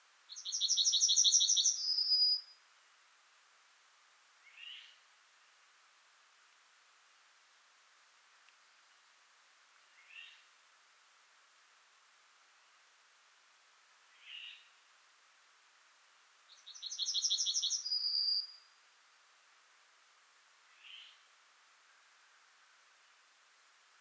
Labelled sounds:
Yellowhammer (Emberiza citrinella)
- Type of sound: song